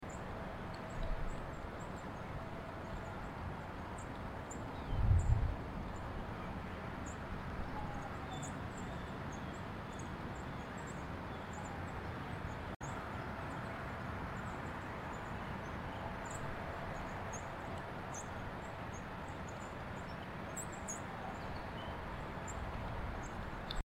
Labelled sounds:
Chipping Sparrow (Spizella passerina)
- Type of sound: call
- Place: Central Park, New York city, USA, United States
- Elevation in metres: 20
- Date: 2019-10-23 14:00
- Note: A flock of small birds moving through pine trees. I think they sound like Golden-crowned Kinglet. I have used Audacity to reduce the traffic noise